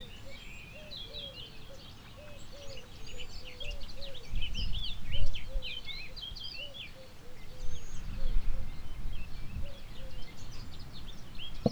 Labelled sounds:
Eurasian Collared Dove (Streptopelia decaocto)
- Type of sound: song
- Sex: male
- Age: adult
- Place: Paul da Pedreira do Cabo Da Praia, Praia da Vitória, Azores, Portugal
- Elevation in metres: 0
- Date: 2023-07-16 17:12